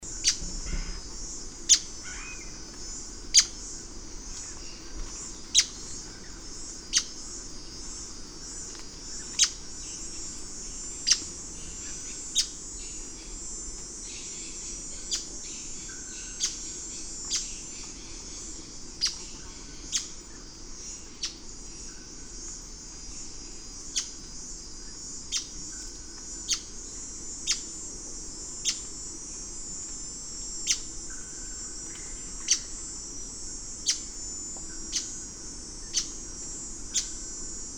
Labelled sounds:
Buff-browed Foliage-gleaner (Syndactyla rufosuperciliata)
- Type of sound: call
- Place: Serra do Mar State Park. Santa Virgínia, Brazil
- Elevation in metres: 900
- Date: 2001-08-27 10:36
- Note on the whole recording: montane forest - foraging low down